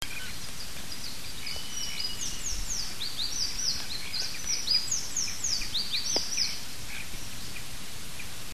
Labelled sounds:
Golden-fronted Whitestart (Myioborus ornatus)
- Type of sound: song
- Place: Lepipuerto, Serrania de los Yariguies, Colombia
- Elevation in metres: 2900